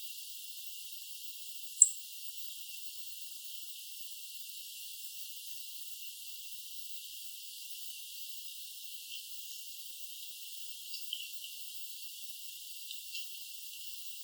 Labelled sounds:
Song Thrush (Turdus philomelos)
- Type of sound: call